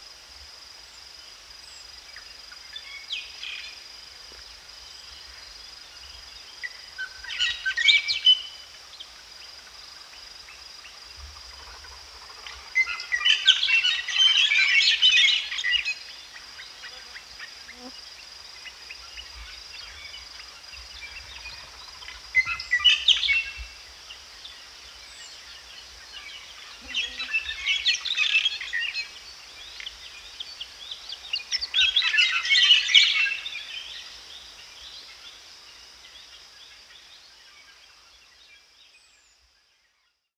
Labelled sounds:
Golden-tufted Mountain Grackle (Macroagelaius imthurni)
- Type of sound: song